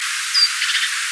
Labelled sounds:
Coal Tit (Periparus ater)
- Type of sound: call
- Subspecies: cypriotes
- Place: Mount Olympos, Limassol, Cyprus
- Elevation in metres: 1800
- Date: 2016-07-28 19:30